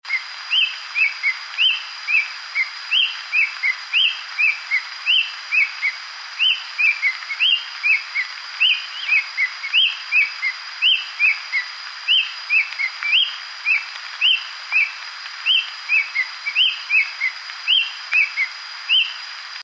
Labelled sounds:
White-starred Robin (Pogonocichla stellata)
- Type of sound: song
- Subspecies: transvaalensis
- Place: Mt Sheba, South Africa
- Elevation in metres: 1700
- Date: 2009-12-30 8:24